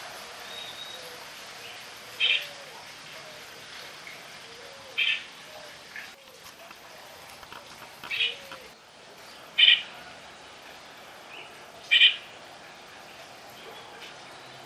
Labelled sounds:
Variable Oriole (Icterus pyrrhopterus)
- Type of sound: call